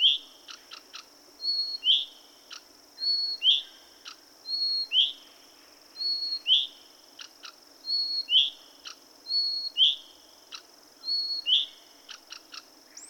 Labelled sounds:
Blyth's Reed Warbler (Acrocephalus dumetorum)